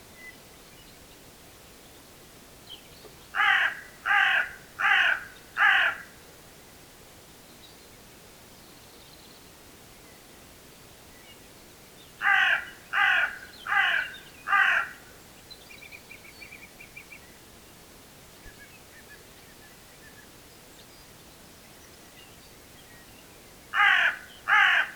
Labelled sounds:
Carrion Crow (Corvus corone)
- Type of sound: call